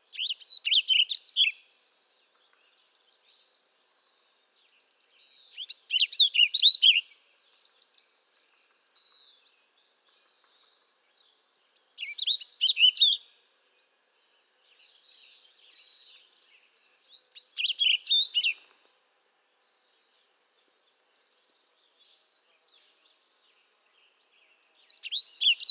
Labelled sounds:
Warbling Vireo (Vireo gilvus)
- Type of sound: song